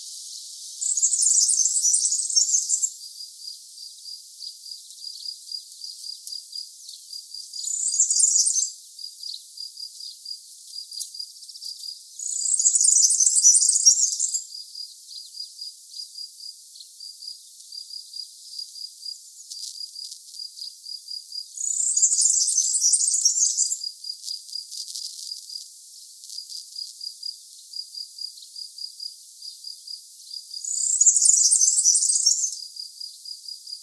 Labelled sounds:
European Serin (Serinus serinus)
- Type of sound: song
- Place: Montardon, Pyrénées-Atlantiques, Aquitaine, France
- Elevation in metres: 200
- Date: 2013-06-28 16:30
- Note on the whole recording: In my garden